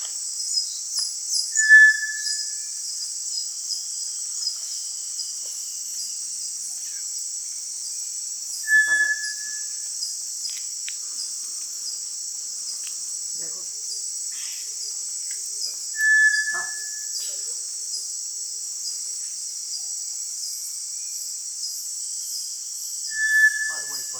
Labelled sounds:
Cinereous Tinamou (Crypturellus cinereus)
- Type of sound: song
- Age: adult
- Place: Canopy walk, Sacha Lodge, Limoncocha (near Providencia), Shushufindi, Sucumbíos, Ecuador
- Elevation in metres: 260
- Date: 2022-03-03 17:30